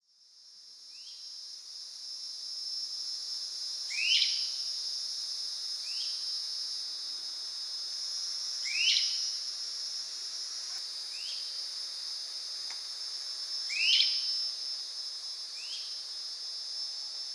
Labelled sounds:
Great Crested Flycatcher (Myiarchus crinitus)
- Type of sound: call
- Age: adult
- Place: Skidaway Island, Chatham County, GA USA, United States
- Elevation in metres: 4
- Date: 2022-05-07 19:30
- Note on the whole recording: This seems to be a typical call at dusk for this species. A second more distant bird can be heard as well. Unlike its close relative the Brown-crested Flycatcher of the American Southwest, this species does not appear to have a specific dawn song, although there is abundant literature on its repertoire of vocalizations